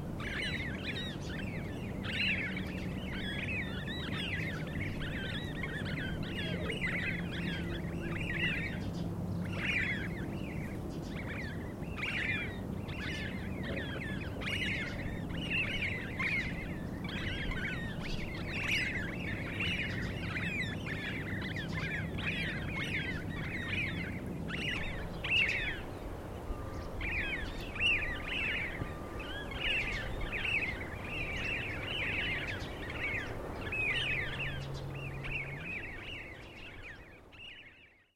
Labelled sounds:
Grey Hypocolius (Hypocolius ampelinus)
- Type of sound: call